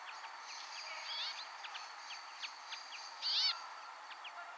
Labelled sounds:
Brambling (Fringilla montifringilla)
- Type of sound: nocturnal flight call
- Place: Osona (near Prats de Lluçanès), Barcelona, Catalunya, Spain
- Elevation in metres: 700
- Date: 2021-10-22 07:44